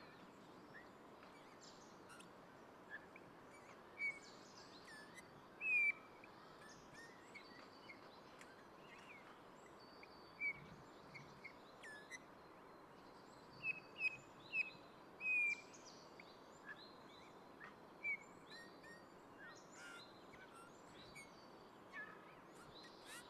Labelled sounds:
Eurasian Bullfinch (Pyrrhula pyrrhula)
- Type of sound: song